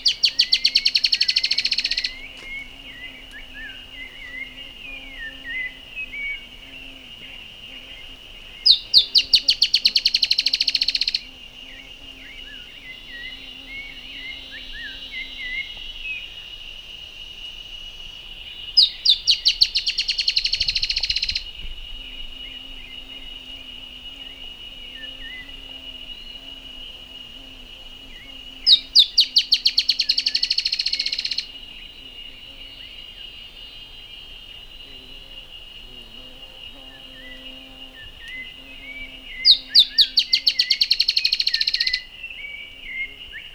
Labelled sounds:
Dusky-tailed Antbird (Drymophila malura)
- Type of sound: song